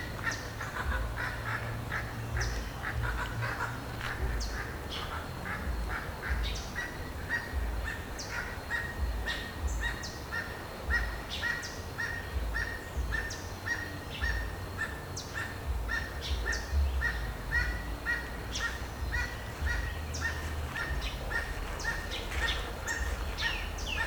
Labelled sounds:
White-throated Toucanet (Aulacorhynchus albivitta)
- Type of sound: call